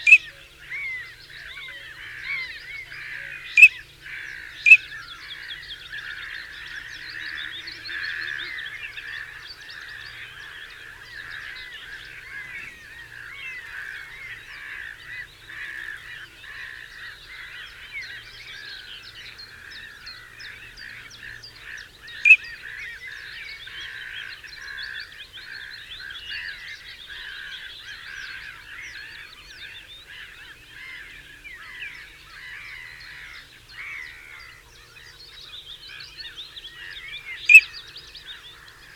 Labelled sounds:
Eurasian Teal (Anas crecca)
- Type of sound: call